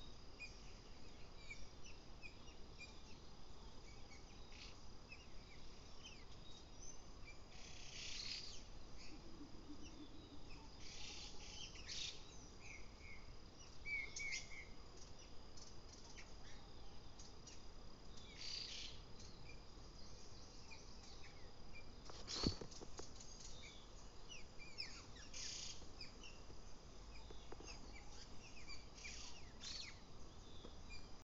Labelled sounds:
Wayanad Laughingthrush (Pterorhinus delesserti)
- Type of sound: call